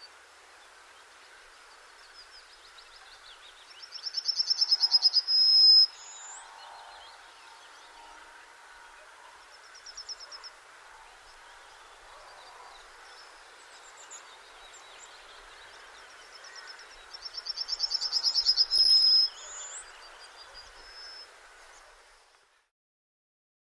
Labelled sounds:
Yellowhammer (Emberiza citrinella)
- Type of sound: song